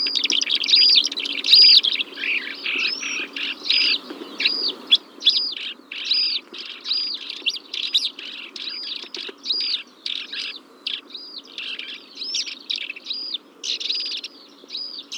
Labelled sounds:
Mediterranean Short-toed Lark (Alaudala rufescens)
- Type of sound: song